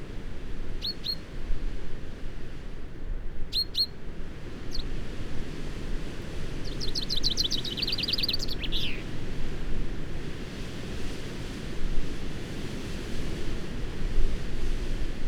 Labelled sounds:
Common Chaffinch (Fringilla coelebs)